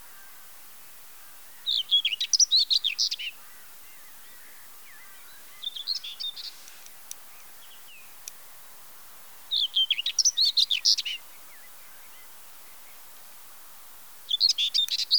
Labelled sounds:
Common Whitethroat (Curruca communis)
- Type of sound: song